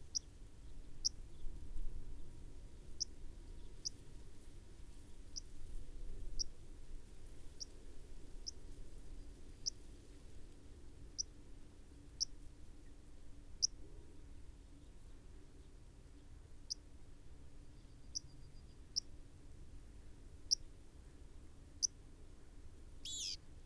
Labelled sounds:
Corn Bunting (Emberiza calandra)
- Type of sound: call